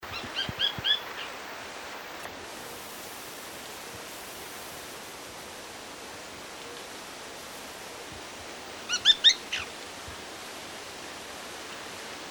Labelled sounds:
Rufous-breasted Spinetail (Synallaxis erythrothorax)
- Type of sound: song
- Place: Cockscomb Basin Jaguar Preserve, Dangriga Prov., Belize
- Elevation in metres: 70
- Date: 1994-03-14